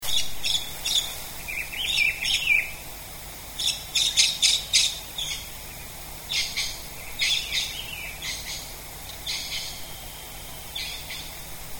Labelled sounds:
Maroon-bellied Parakeet (Pyrrhura frontalis)
- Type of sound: call
- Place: Parque do Zizo, Sao Paulo State, Brazil
- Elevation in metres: 630
- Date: 2005-12-01 16:35